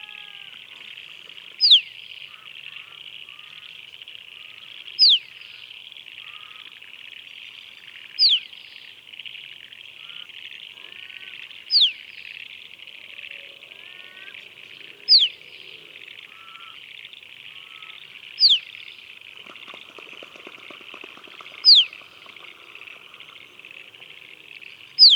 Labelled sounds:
Musk Duck (Biziura lobata)
- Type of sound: call, song
- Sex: male
- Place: East Devonport, Latrobe Council, Tasmania, Australia
- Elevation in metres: 50
- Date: 2019-08-11 10:00